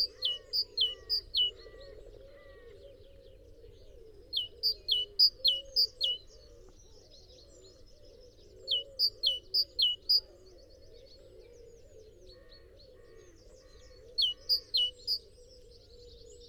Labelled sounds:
Great Tit (Parus major)
- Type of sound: song